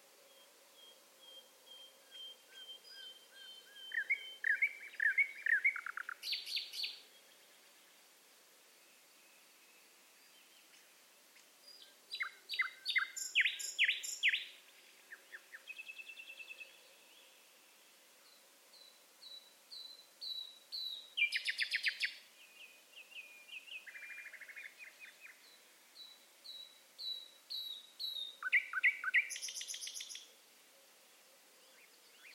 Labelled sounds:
Common Nightingale (Luscinia megarhynchos)
- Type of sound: song